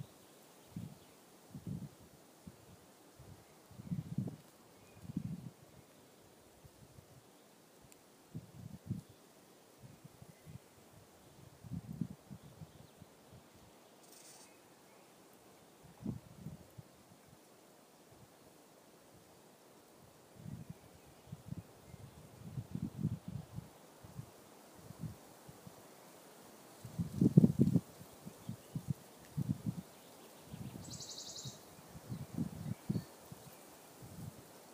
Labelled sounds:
Western Bonelli's Warbler (Phylloscopus bonelli)
- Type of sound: song